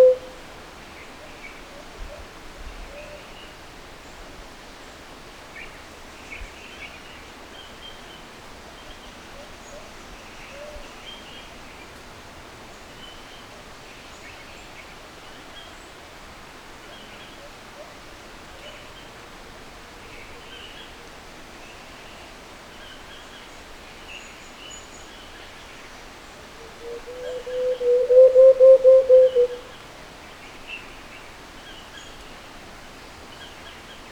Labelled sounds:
Variegated Antpitta (Grallaria varia)
- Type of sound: song